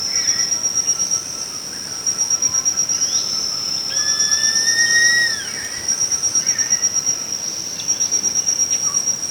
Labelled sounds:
Brown-eared Woodpecker (Pardipicus caroli)
- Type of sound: call
- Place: Djomo, Bayanga, Sangha-Mbare, Central African Republic
- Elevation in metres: 380
- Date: 2021-01-19 07:30